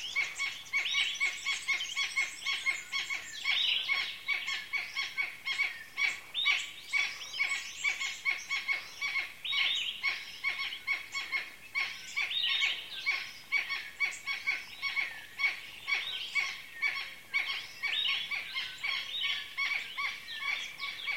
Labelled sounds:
Giant Kingfisher (Megaceryle maxima)
- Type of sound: call